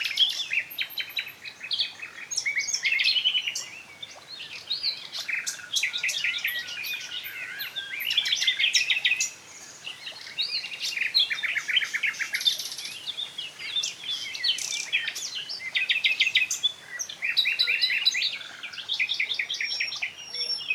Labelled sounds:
Common Nightingale (Luscinia megarhynchos)
- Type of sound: song